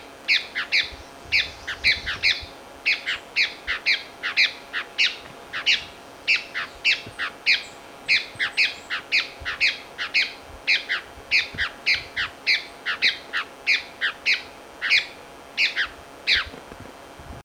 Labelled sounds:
Rufous-backed Antvireo (Dysithamnus xanthopterus)
- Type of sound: call